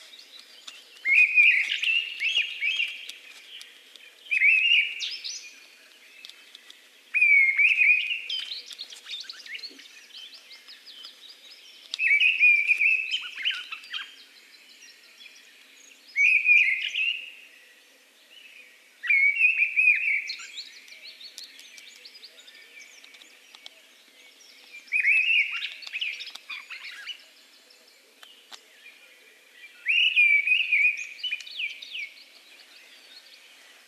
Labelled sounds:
Mistle Thrush (Turdus viscivorus)
- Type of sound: song